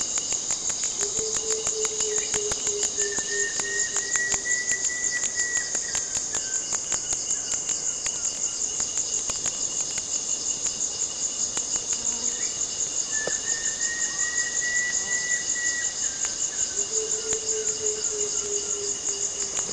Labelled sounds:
Chocolate-backed Kingfisher (Halcyon badia)
- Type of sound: call